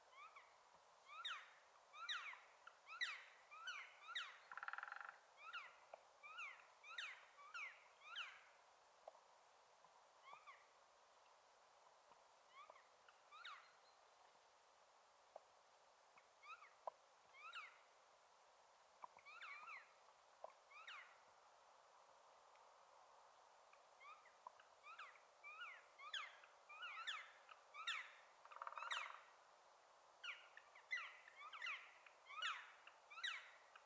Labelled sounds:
Black Woodpecker (Dryocopus martius)
- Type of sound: call, conflict
- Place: Stolowe Mts. NP, Radków, kłodzki, Województwo dolnośląskie, Poland
- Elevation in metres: 700
- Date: 2022-03-02 6:45
- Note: D. major drumming, 2BW